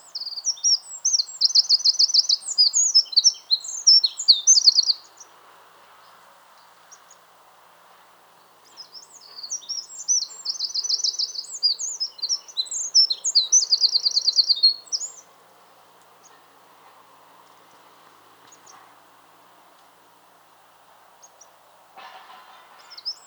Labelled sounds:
Eurasian Wren (Troglodytes troglodytes)
- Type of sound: song